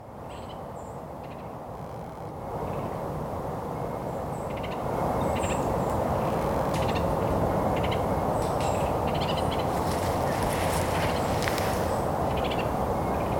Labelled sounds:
Red-headed Woodpecker (Melanerpes erythrocephalus)
- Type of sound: Chatter, call
- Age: juvenile
- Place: Ernest Oros Nature Preserve, Avenel, New Jersey, United States
- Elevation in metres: 0
- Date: 2019-11-14 07:30
- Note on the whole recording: Chatter; harassment from Blue Jay's